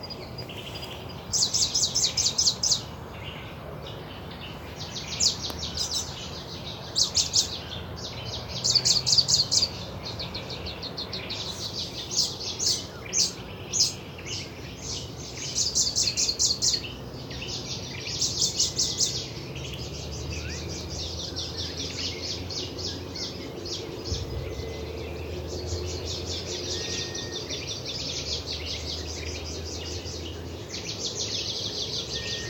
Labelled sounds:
Red-headed Myzomela (Myzomela erythrocephala)
- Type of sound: song
- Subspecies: erythrocephala
- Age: adult
- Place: Charles Darwin University, Darwin Municipality, Northern Territory, Australia
- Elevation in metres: 10
- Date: 2021-06-10 06:37